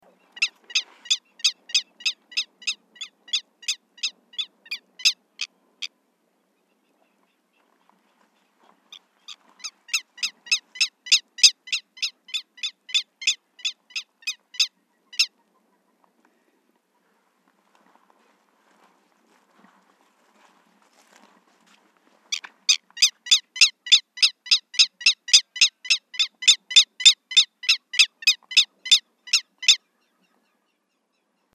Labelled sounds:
Andean Lapwing (Vanellus resplendens)
- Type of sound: call
- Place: Ondores, Junin, Peru
- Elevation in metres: 4100
- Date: 2009-11-18 16:00